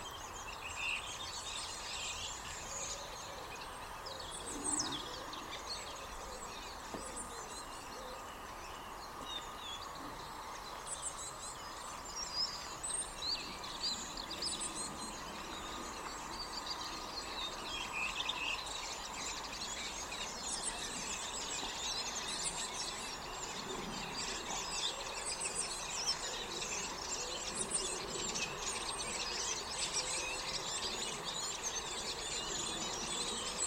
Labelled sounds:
Redwing (Turdus iliacus)